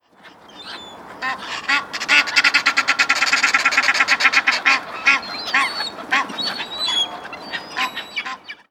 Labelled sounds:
Egyptian Goose (Alopochen aegyptiaca)
- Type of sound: call
- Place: Netherlands Rotterdam, Government of Rotterdam, Zuid-Holland, Netherlands
- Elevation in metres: 0
- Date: 2012-11-23 11:00